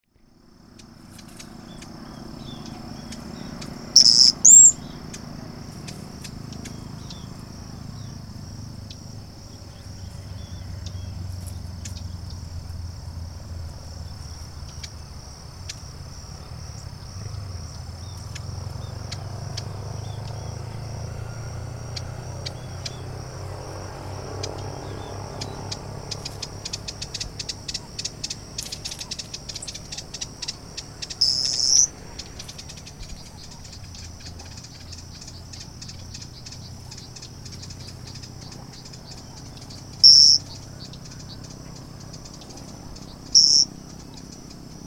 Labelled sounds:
Baikal Bush Warbler (Locustella davidi)
- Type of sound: alarm call, song
- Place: Nam Kham Nature Reserve, Chiang Saen District, Chiang Rai, Thailand
- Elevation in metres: 360
- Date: 2016-02-17 18:08